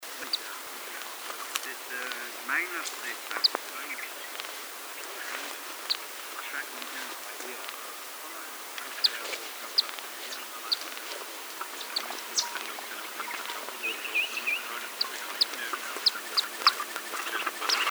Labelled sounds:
White-bellied Minivet (Pericrocotus erythropygius)
- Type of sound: call
- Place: North of Siyana, Rajasthan, India
- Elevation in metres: 280
- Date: 2014-01-17 16:50